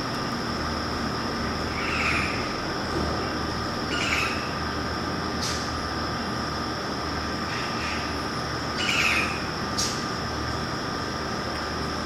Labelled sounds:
White-fronted Amazon (Amazona albifrons)
- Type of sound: call
- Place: Santuario Bosque de Niebla, Mexico
- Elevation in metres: 1400
- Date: 2017-03-27 17:35